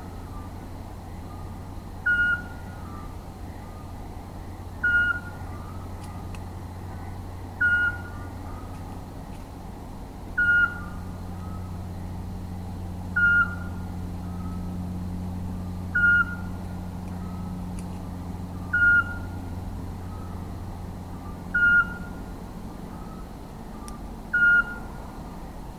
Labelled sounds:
Eurasian Scops Owl (Otus scops)
- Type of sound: song